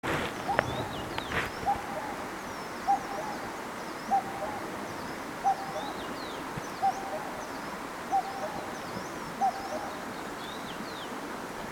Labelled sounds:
Common Cuckoo (Cuculus canorus)
- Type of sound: aberrant, song
- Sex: male
- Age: adult
- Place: Momskiy Natsional'nyy Ulus, Sakha Republic, Russian Federation
- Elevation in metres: 440
- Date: 2021-06-14 19:00
- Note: Cuculus canorus x Cuculus optatus